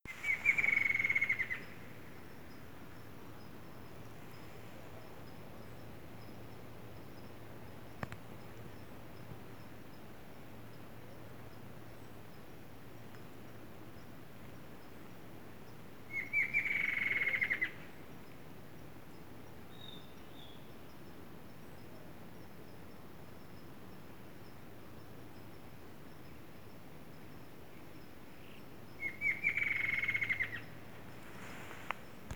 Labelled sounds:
Rufous-margined Antwren (Herpsilochmus rufimarginatus)
- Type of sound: song
- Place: PP. Teyú Cuaré, Argentina
- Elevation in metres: 220
- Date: 2017-03-18 08:00